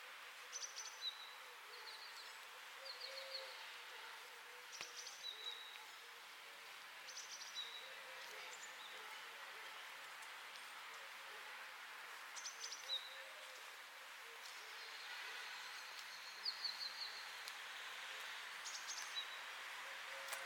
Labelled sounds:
Great Tit (Parus major)
- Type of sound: call
- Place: Baix Camp (near Cambrils), Tarragona, Catalunya, Spain
- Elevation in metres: 0
- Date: 2021-02-20 10:00
- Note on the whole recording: high-pass filtered at 2KHz